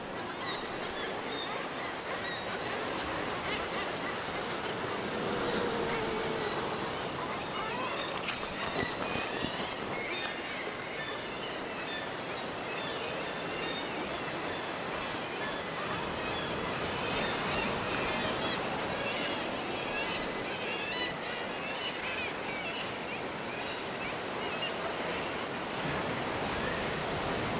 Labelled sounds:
Black-legged Kittiwake (Rissa tridactyla)
- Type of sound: call
- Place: Kilmore Quay, Wexford, County Wexford, Ireland
- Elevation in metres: 0
- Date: 2022-05-01 13:00